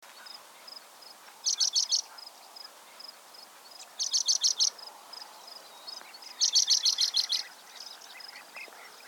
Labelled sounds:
African Pipit (Anthus cinnamomeus)
- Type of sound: song
- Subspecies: rufuloides
- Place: Benfontijn Gamereserve, Lejweleputswa, Free State, South Africa
- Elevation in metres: 1200
- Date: 2013-01-21